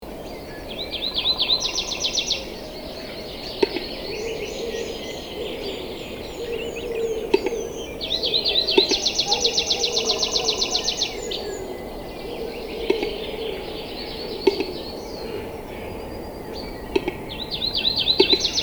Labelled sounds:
Western Capercaillie (Tetrao urogallus)